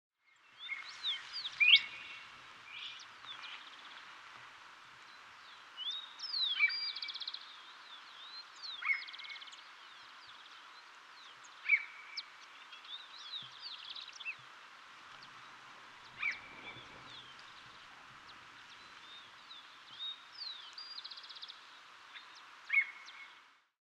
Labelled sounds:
Andean Tinamou (Nothoprocta pentlandii)
- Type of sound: call
- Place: Cuesta de Obispo road, Salta, Argentina
- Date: 2013-10-15 07:00
- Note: Also: Andean Flicker